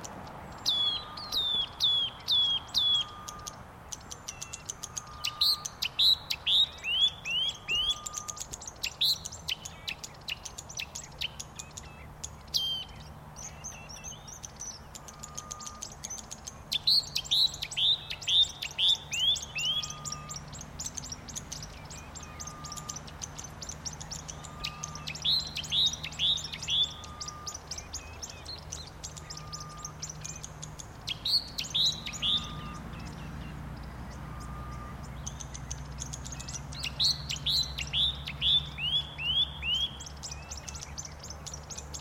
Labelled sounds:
Red-faced Cisticola (Cisticola erythrops)